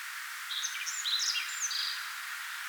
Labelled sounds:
Black-faced Bunting (Emberiza spodocephala)
- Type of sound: song
- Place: Rechka Mishiha village at Baikal Ringing Station, Tankhoy, Irkutsk, Russian Federation
- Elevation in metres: 461
- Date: 2018-05-26 06:10